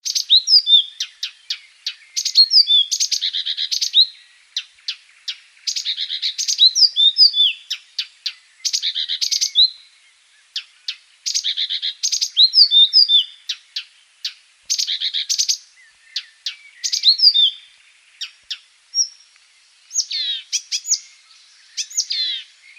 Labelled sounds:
Blyth's Reed Warbler (Acrocephalus dumetorum)
- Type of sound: song
- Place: Liikkala, Kouvola, Kymenlaakso, Finland
- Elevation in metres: 20
- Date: 2020-06-06 02:10